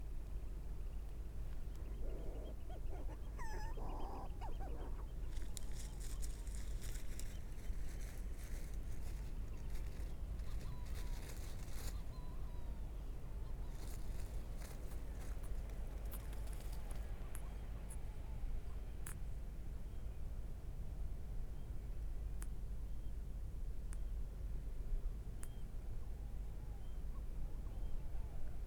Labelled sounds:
Manx Shearwater (Puffinus puffinus)
- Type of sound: call
- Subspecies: puffinus
- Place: Skokholm Island, Pembrokeshire, Wales, United Kingdom
- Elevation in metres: 30
- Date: 2016-05-22 00:21
- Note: Manx shearwater call ... song ..? not filtered ... parabolic ... background noise ... call then some rustling in the undergrowth